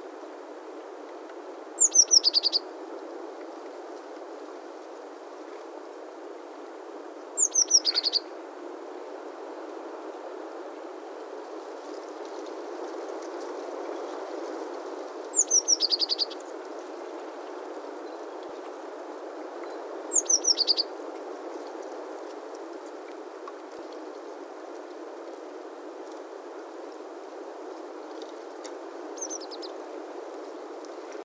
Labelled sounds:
Azure Tit (Cyanistes cyanus)